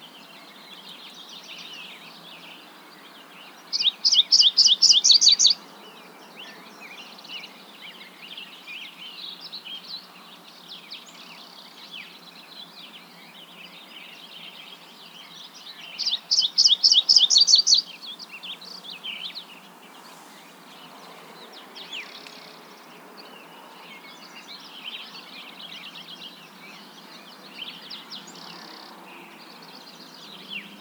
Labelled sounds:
MacGillivray's Warbler (Geothlypis tolmiei)
- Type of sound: song